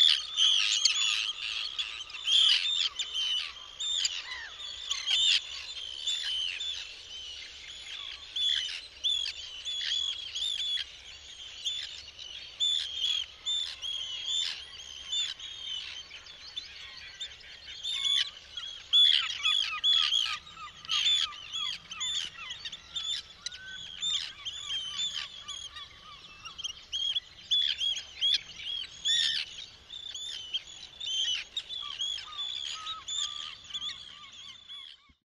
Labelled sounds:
Arctic Tern (Sterna paradisaea)
- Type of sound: call